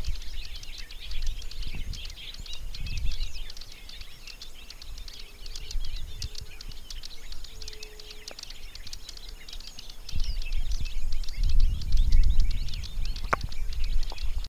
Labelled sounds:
Green Kingfisher (Chloroceryle americana)
- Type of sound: song